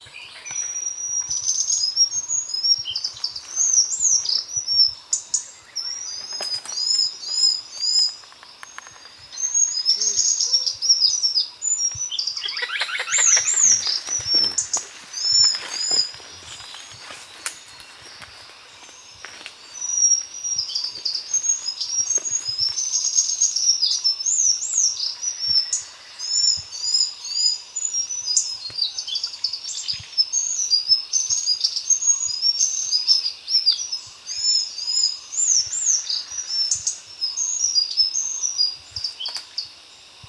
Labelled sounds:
Rufous-browed Flycatcher (Anthipes solitaris)
- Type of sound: song
- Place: Danau Ranau, Bukit Barisan Selatan NP, Lampung, Sumatra, Indonesia
- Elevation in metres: 1600
- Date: 2009-09-10